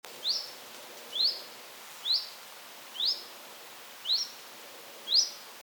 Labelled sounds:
Common Chiffchaff (Phylloscopus collybita)
- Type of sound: call
- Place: Hardtwald, Karlsruhe, Baden-Württemberg, Germany
- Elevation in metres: 115
- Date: 2009-09-09 11:13